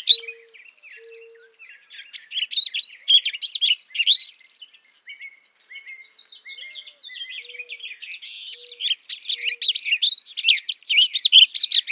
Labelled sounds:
Warbling Vireo (Vireo gilvus)
- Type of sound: song